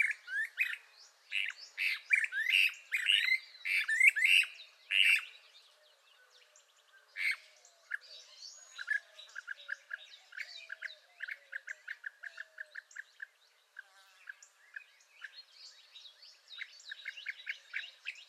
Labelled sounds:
Brown-crested Flycatcher (Myiarchus tyrannulus)